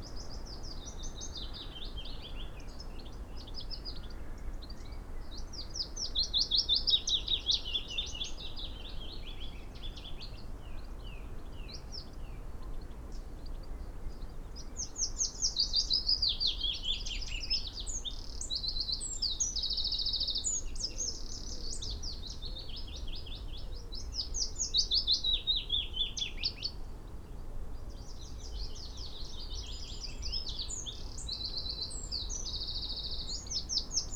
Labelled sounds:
Willow Warbler (Phylloscopus trochilus)
- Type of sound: song